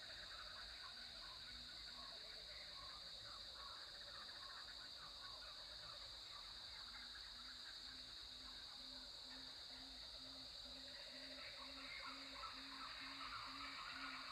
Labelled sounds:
Blue-winged Kookaburra (Dacelo leachii)
- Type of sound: song